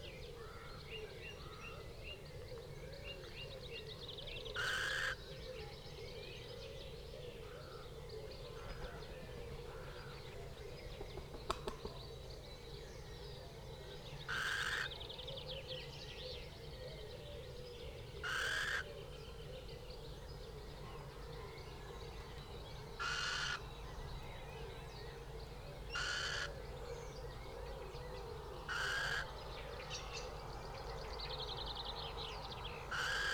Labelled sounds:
Little Owl (Athene noctua)
- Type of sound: call